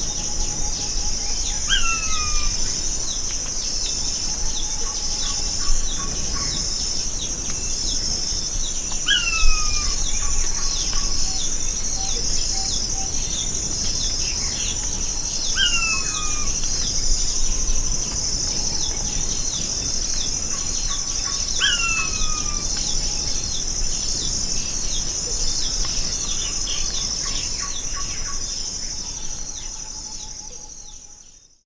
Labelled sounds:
Blue-headed Pitta (Hydrornis baudii)
- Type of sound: song